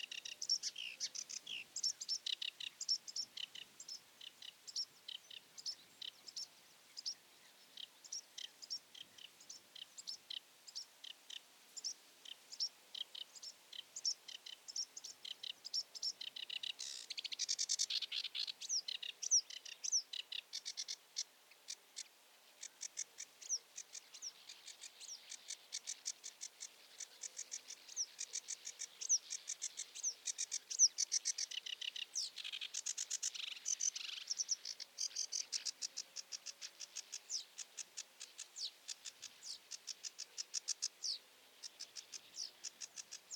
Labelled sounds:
Sedge Warbler (Acrocephalus schoenobaenus)
- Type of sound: song